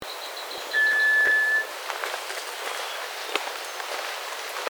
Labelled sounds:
Black Solitaire (Entomodestes coracinus)
- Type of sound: song
- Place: Road to San Jose del Palmar, Serrania de las Paraguas, Choco, Colombia
- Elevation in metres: 1750
- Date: 2008-07-31 09:00